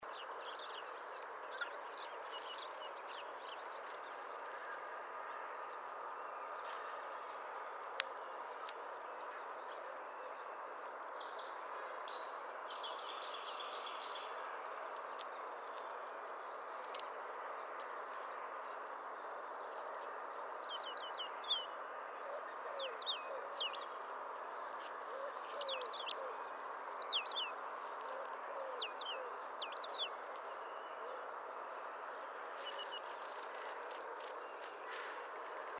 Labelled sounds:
Eurasian Penduline Tit (Remiz pendulinus)
- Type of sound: call, song
- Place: Estany d'Ivars-Vilasana, El Pla d'Urgell, Catalunya, Spain
- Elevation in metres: 240
- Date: 2019-02-23 09:30
- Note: Group in a reedbed